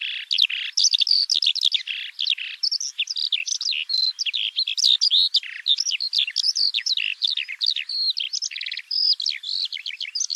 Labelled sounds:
Eurasian Skylark (Alauda arvensis)
- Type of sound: song